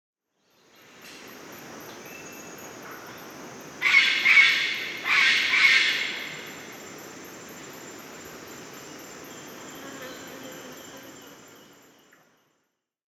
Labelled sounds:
Eclectus Parrot (Eclectus roratus)
- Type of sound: call
- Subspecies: polychloros
- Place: near Marandan Weser, Batanta, Indonesia
- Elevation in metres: 30
- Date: 2019-08-24 08:00